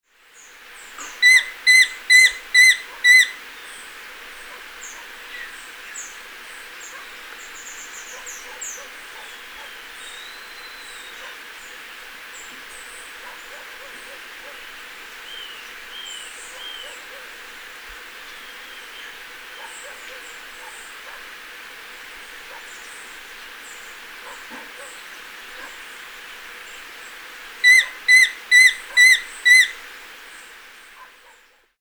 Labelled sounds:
Yellow-browed Woodpecker (Piculus aurulentus)
- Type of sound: song
- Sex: male, uncertain
- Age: adult
- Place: Trilha do Portal do Céu, Patrimonio da Penha-ES, Espírito Santo, Brazil
- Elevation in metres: 850
- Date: 2020-05-09 10:00